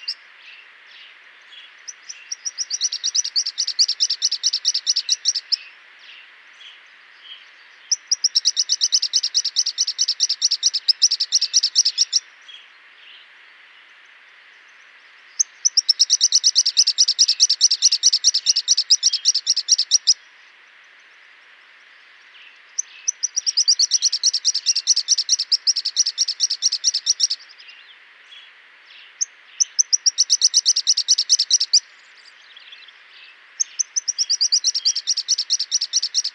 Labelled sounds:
Plain-mantled Tit-Spinetail (Leptasthenura aegithaloides)
- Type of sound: song